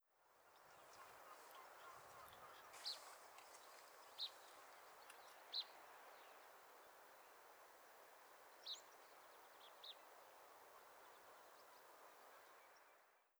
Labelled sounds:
Richard's Pipit (Anthus richardi)
- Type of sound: call
- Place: Ponta da Atalaia, Portugal
- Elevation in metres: 40
- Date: 2022-11-26 07:33